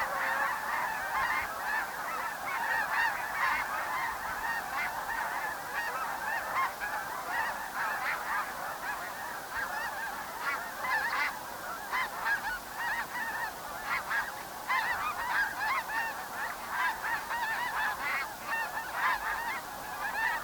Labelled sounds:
Snow Goose (Anser caerulescens)
- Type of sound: call